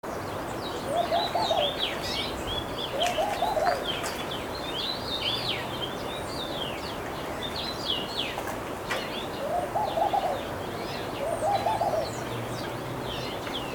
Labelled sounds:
Common Rosefinch (Carpodacus erythrinus)
- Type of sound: call, song
- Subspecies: ferghanensis
- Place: Tashkent, Tashkent Province, Uzbekistan
- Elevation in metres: 440
- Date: 2014-05-12 06:00